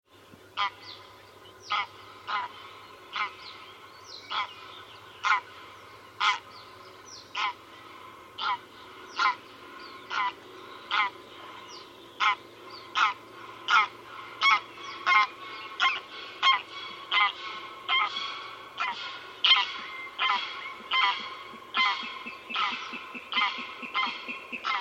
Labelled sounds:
Greylag Goose (Anser anser)
- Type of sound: call
- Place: Amperna, Brevik, Västergötland, Sweden
- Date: 2009-04-13
- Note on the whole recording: call in flight